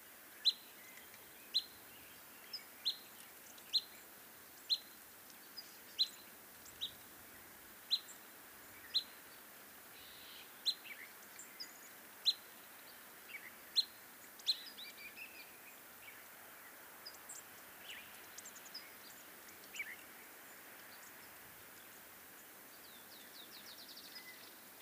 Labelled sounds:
Hammond's Flycatcher (Empidonax hammondii)
- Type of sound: call